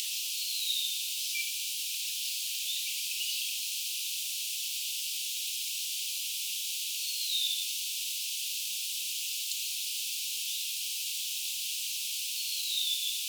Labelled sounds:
Spot-throat (Modulatrix stictigula)
- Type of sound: call
- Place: Suni camp surroundings, daily trips, Chita Forest, southern Udzungwa Scarp, Tanzania
- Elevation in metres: 1651
- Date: 2019-07-13 11:58